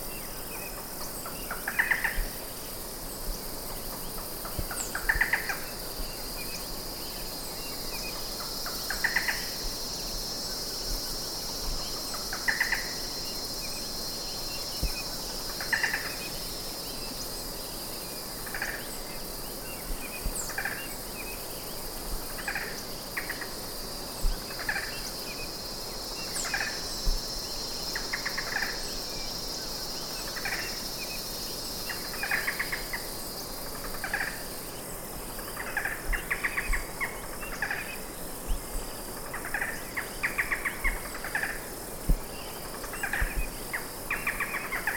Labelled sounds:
Barred Forest Falcon (Micrastur ruficollis)
- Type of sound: duet